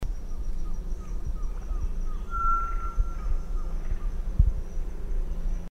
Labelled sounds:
Solitary Tinamou (Tinamus solitarius)
- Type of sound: song
- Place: Marliéria, Marliéria, Minas Gerais, Brazil
- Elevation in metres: 550
- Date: 2015-09-07 09:00